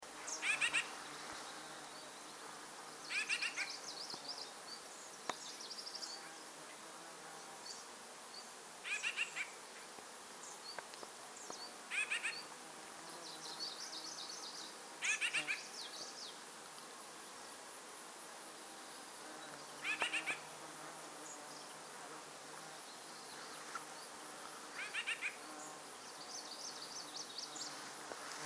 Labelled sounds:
White-winged Grosbeak (Mycerobas carnipes)
- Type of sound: call
- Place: west of Baxi, Sichuan, China
- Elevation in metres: 3300
- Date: 2014-07-18 10:50